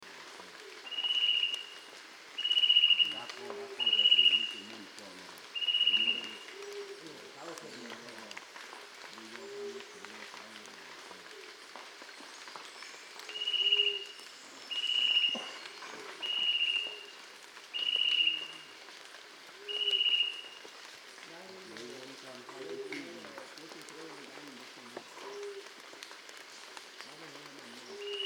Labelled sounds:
Chestnut-breasted Cuckoo (Cacomantis castaneiventris)
- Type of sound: song
- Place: Arfak Mountains, Vogelkop, Papua, Indonesia
- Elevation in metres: 1400
- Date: 2014-12-24 17:10